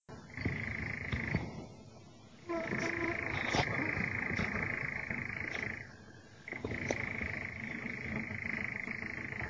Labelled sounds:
European Nightjar (Caprimulgus europaeus)
- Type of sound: song
- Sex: male
- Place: Malacky, Malacky District, Bratislava Region, Slovakia
- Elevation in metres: 190
- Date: 2017-05-27 21:30
- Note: At least 3 calling males at the site, recording of the nearest one